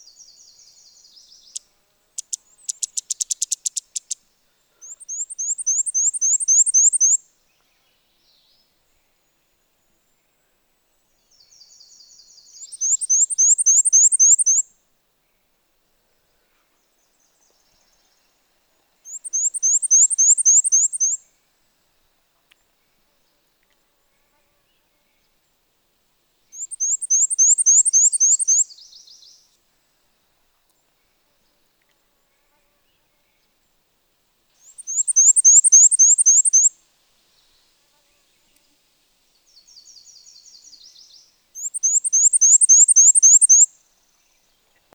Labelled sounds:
Black-and-white Warbler (Mniotilta varia)